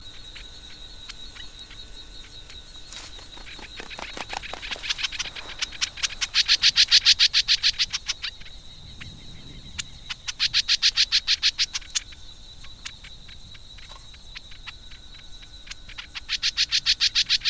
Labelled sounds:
Lesser Grass Finch (Emberizoides ypiranganus)
- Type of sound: call, song
- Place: Aparados da Serra, Rio Grande do Sul, Brazil
- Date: 2005-08-06 09:30
- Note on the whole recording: ID certainty 100%. (Archiv. tape 381 side B track 8 seq. A)